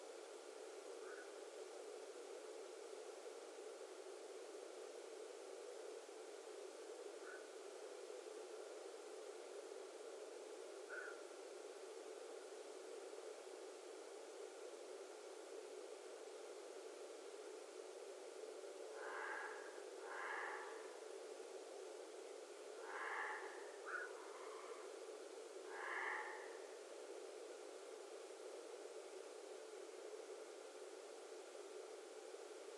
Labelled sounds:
Black-crowned Night Heron (Nycticorax nycticorax)
- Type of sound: nocturnal flight call
- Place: Avignon, Vaucluse, Provence-Alpes-Côte d'Azur, France
- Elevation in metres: 20
- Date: 2020-04-09 02:02